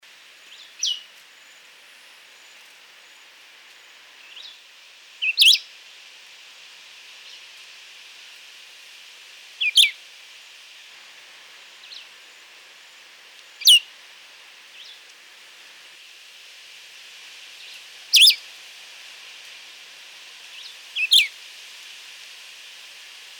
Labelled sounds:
Noronha Vireo (Vireo gracilirostris)
- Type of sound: song
- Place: Praia do Sancho, Fernando de Noronha archipelago - PE, Brazil
- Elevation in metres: 50
- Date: 2003-07-06 06:20
- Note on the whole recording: Vila dos Remédios. Scrub with some 15 m high trees. Foraging in foliage at end of branches